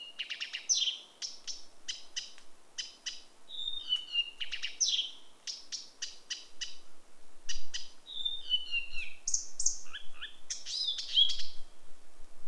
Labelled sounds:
Blyth's Reed Warbler (Acrocephalus dumetorum)